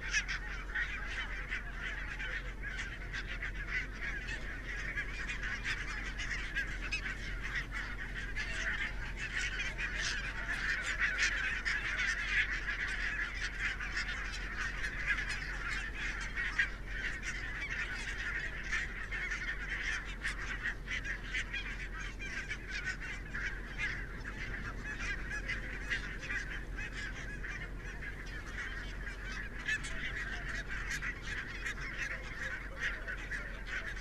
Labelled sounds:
Barnacle Goose (Branta leucopsis)